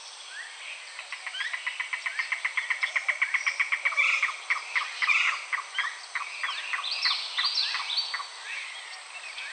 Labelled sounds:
Yellow-billed Cuckoo (Coccyzus americanus)
- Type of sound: song
- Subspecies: occidentalis
- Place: Tubac, Santa Cruz County, Arizona, United States
- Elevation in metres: 950
- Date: 2020-07-11 07:21